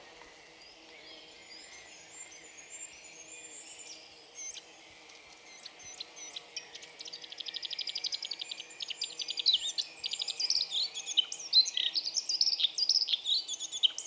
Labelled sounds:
Eurasian Blackcap (Sylvia atricapilla)
- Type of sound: aberrant, mimicry/imitation, song
- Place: Montfort-sur-Boulzane, Aude, Occitanie, France
- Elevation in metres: 1100
- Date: 2021-05-09 12:15
- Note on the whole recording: Weird song, with some mimicry (Prunella modularis and Turdus philomelos). High-pass filtered (1000Hz, 6dB). fr-2le + pro mini parabolic